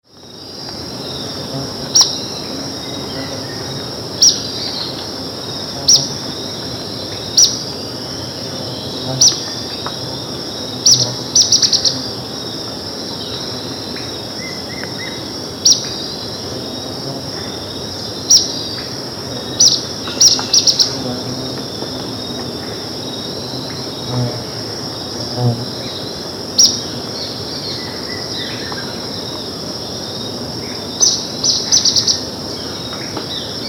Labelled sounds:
Ornate Flycatcher (Myiotriccus ornatus)
- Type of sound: dawn song
- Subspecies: phoenicurus
- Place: Morona-Santiago: e-slope Cord. de Cutucú: Uuntsuants, Ecuador
- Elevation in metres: 1025
- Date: 2002-01-25 06:25